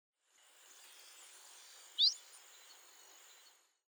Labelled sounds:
Eastern Meadowlark (Sturnella magna)
- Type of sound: flight call
- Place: River Lakes Conservation Area near Viera, Brevard Co, Florida, United States
- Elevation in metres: 0
- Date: 2014-01-06 10:16